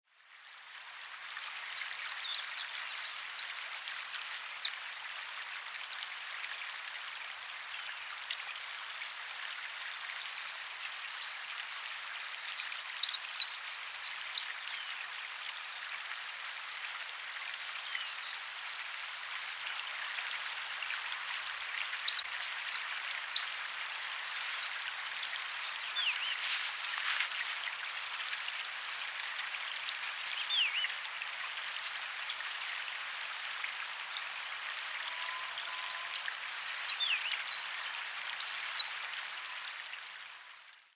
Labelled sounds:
Mountain Chiffchaff (Phylloscopus sindianus)
- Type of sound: song
- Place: Naltar, Pakistan
- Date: 1996-06-24